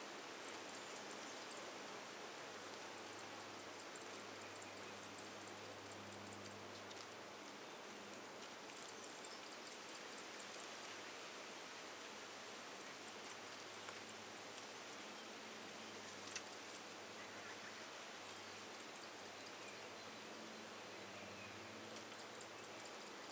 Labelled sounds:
Red Fody (Foudia madagascariensis)
- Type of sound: song